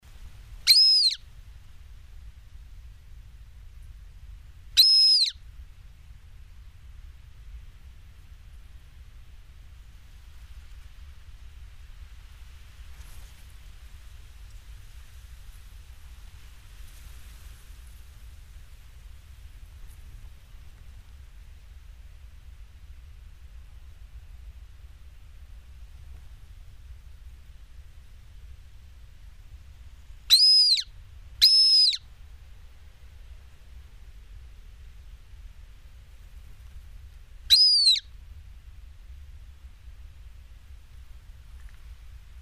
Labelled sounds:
Montagu's Harrier (Circus pygargus)
- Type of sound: call
- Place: Sierra Norte de Sevilla (near Gerena), Sevilla, Andalucía, Spain
- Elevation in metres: 60